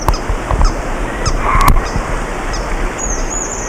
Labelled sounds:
Buff-winged Starfrontlet (Coeligena lutetiae)
- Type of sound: flight call
- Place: Parque Nacional Podocarpus, sector Cajanuma, Loja, Ecuador
- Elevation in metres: 3000
- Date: 1996-11-15